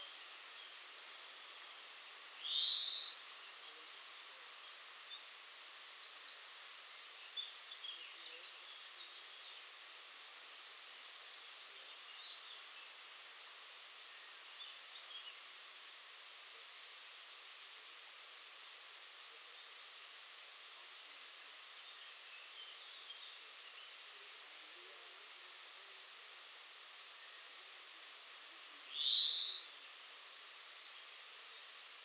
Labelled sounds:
European Greenfinch (Chloris chloris)
- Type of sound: song
- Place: Arrondissement de Prades (near Ille-sur-Têt), Pyrénées-Orientales, Occitanie, left bank of the Têt, France
- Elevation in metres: 130
- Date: 2022-05-12 14:07
- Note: Tascam DR05X and Dodotronic parabole. Two notes